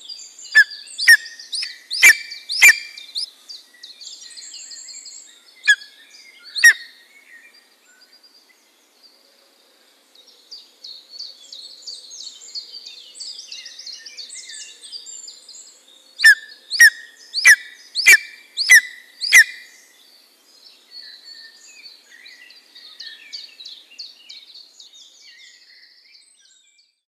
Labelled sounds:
Lesser Spotted Eagle (Clanga pomarina)
- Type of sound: call